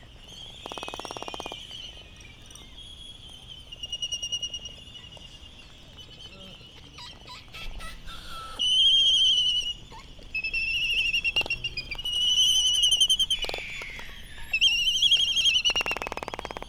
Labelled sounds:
Laysan Albatross (Phoebastria immutabilis)
- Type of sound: call